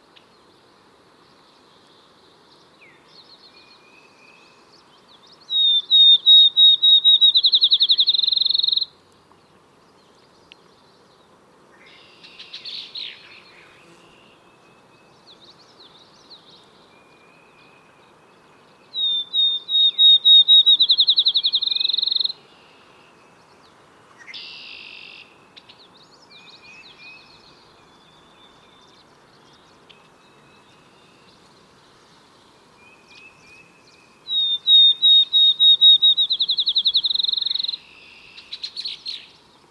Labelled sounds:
Field Sparrow (Spizella pusilla)
- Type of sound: song